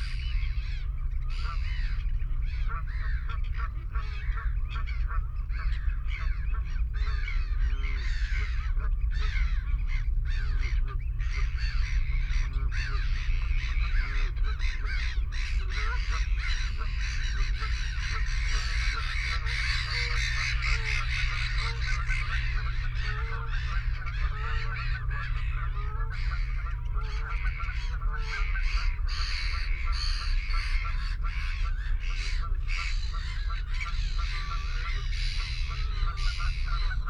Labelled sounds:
Black-headed Gull (Chroicocephalus ridibundus)
- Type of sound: call